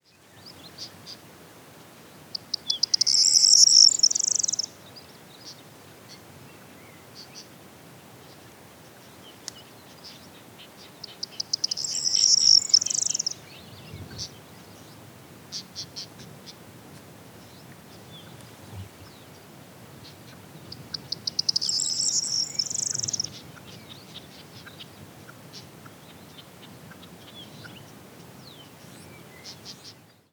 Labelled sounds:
Corn Bunting (Emberiza calandra)
- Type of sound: song
- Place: Tanoeiro, Castro Marim, Faro, Portugal
- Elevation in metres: 80
- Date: 2020-06-02 16:51